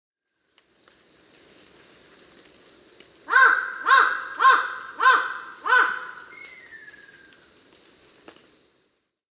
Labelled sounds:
Large-billed Crow (Corvus macrorhynchos)
- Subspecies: connectens